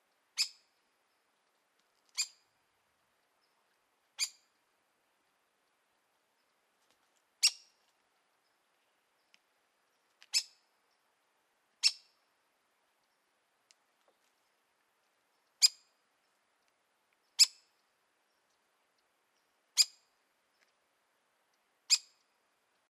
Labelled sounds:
Squirrel Cuckoo (Piaya cayana)
- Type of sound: call